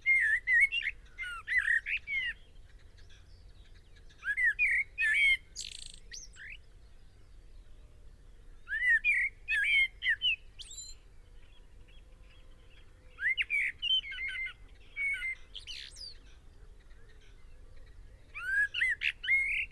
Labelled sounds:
Common Blackbird (Turdus merula)
- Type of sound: song